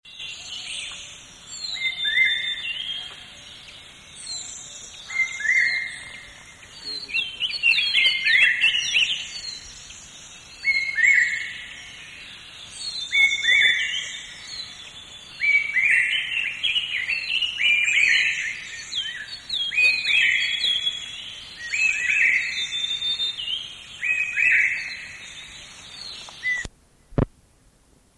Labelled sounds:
Large Hawk-Cuckoo (Hierococcyx sparverioides)
- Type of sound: song
- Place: Lava, Darjeeling, West Bengal, India
- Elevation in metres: 700
- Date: 2003-04-15 09:00